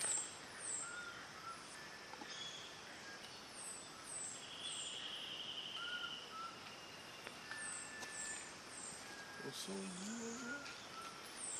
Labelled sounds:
Large-headed Flatbill (Ramphotrigon megacephalum)
- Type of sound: song
- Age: adult
- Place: Tapete verde - Parauapebas, Pará, Brazil
- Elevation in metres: 170
- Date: 2023-09-08 6:33
- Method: in the hand